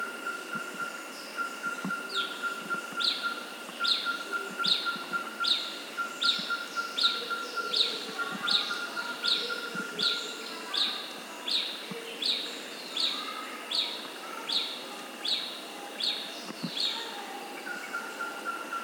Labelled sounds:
Least Honeyguide (Indicator exilis)
- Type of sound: song
- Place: Bobiri Forest Reserve, Ashanti Region, Ghana
- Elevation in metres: 240
- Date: 2019-02-02 13:30
- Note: I used a high pass filter at 200 Hz to remove low frequency microphone handling noise